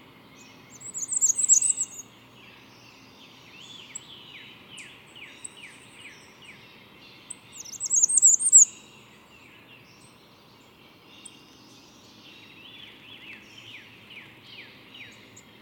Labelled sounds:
Bay-breasted Warbler (Setophaga castanea)
- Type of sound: song